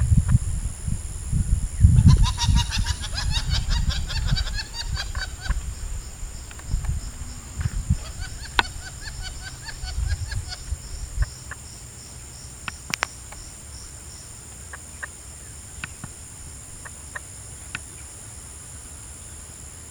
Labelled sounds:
Wattled Jacana (Jacana jacana)
- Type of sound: song